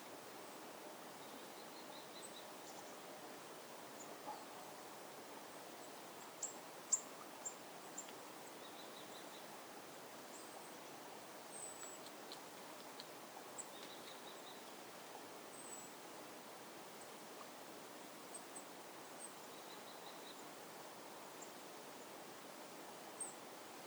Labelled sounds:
Common Kestrel (Falco tinnunculus)
- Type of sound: call